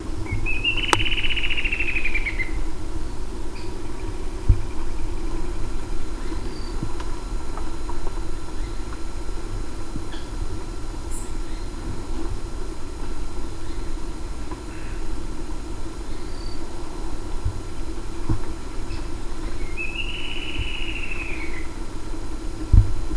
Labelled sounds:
'Inambari-Tambopata' Antwren (Herpsilochmus sp)
- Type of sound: song
- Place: Porompata Area, Puno, Peru
- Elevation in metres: 1690
- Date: 2011-05-28 10:15
- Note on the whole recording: Male 1.5 hours after playback of H. motacilloides. In canopy of montane forest 5-8 m. above ground. Probably same individual as other cuts from same day and site